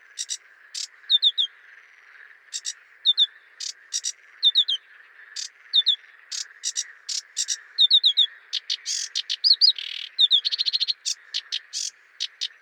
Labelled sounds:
Sedge Warbler (Acrocephalus schoenobaenus)
- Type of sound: song